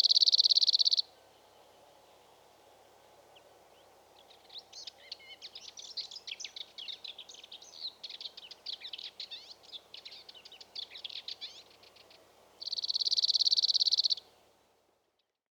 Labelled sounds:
Cirl Bunting (Emberiza cirlus)
- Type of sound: song